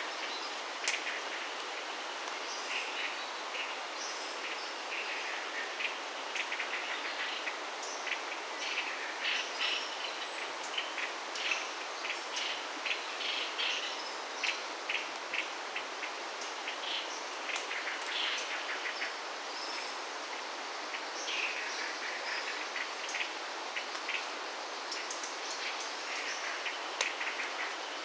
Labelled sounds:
Placid Greenbul (Phyllastrephus placidus)
- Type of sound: call